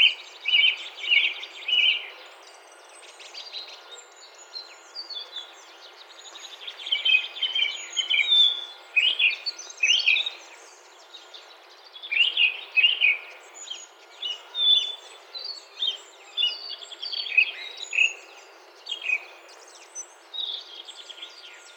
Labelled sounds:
Song Thrush (Turdus philomelos)
- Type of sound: song